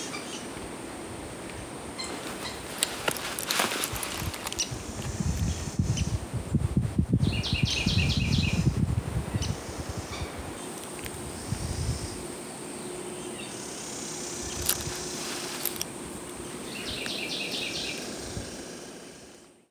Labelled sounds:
Carolina Wren (Thryothorus ludovicianus)